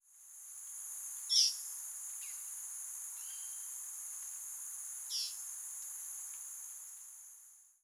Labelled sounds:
Siberian Blue Robin (Larvivora cyane)
- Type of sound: call
- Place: Dairy Farm Nature Park, Singapore
- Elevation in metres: 40
- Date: 2022-11-27 14:30